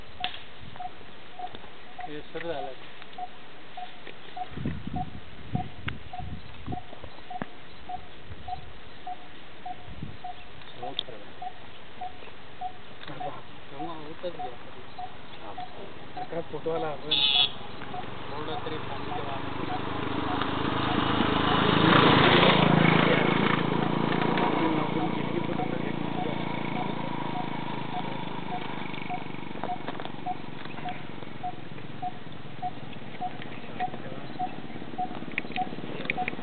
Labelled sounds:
Coppersmith Barbet (Psilopogon haemacephalus)
- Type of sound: call
- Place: Gautala Wildlife Sanctuary, Aurangabad, Maharashtra, India
- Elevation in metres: 200
- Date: 2014-03-30 14:06